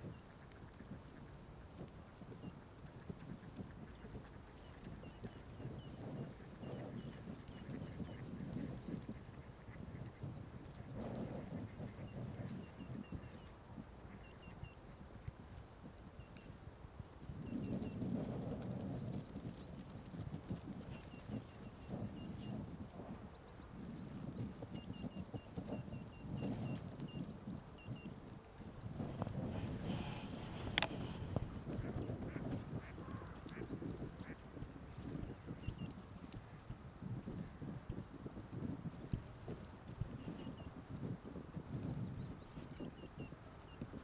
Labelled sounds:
Eurasian Penduline Tit (Remiz pendulinus)
- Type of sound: call